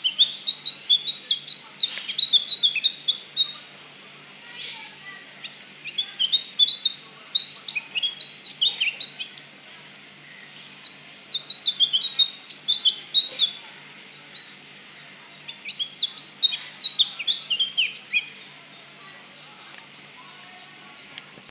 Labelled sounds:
Olive Sunbird (Cyanomitra olivacea)
- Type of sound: song